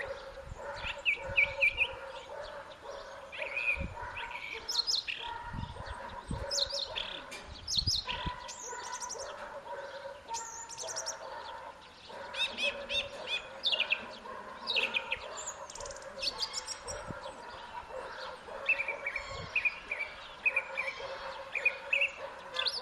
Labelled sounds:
Song Thrush (Turdus philomelos)
- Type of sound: song